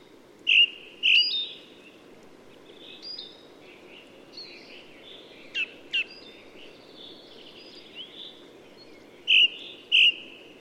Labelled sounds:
Ring Ouzel (Turdus torquatus)
- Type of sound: song